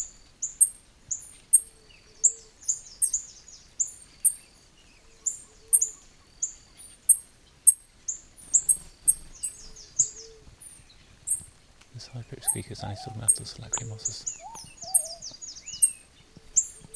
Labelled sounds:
Blue-winged Mountain Tanager (Anisognathus somptuosus)
- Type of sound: Contact calls of small group